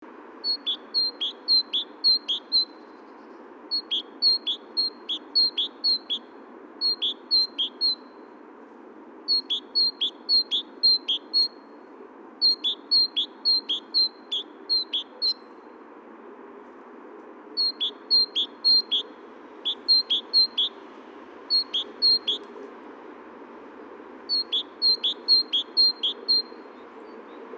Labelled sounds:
Great Tit (Parus major)
- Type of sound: song
- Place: Paris, Paris, Île-de-France, France
- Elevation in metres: 50
- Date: 2011-01-30 08:30
- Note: 2em ind